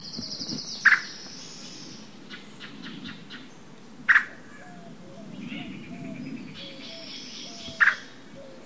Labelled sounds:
Yellow-breasted Chat (Icteria virens)
- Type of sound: song
- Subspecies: auricollis
- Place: Bill Williams River NWR, Arizona, United States
- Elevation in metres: 150
- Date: 2014-04-28 08:15
- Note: A few unusual song phrases from an unseen chat in close proximity. After this clip, what I presumed to be this bird moved off and started singing normally